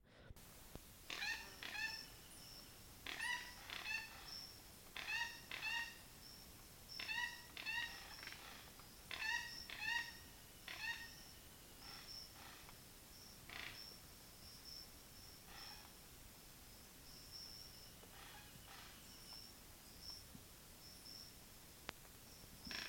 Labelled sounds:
Plate-billed Mountain Toucan (Andigena laminirostris)
- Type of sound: song
- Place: Nariño, Ricaurte, Reserva Natural La Planada, Al sur de Ricaurte, Colombia
- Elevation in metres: 1800
- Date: 1992-06-21